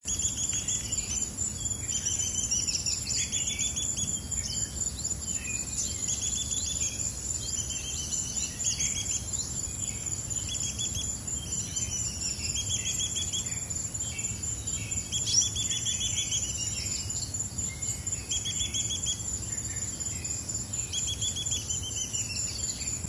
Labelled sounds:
Grey-breasted Prinia (Prinia hodgsonii)
- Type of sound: call
- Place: Tambon Mae San, Amphoe Hang Chat, Chang Wat Lampang, Thailand
- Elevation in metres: 300
- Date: 2017-08-20 09:00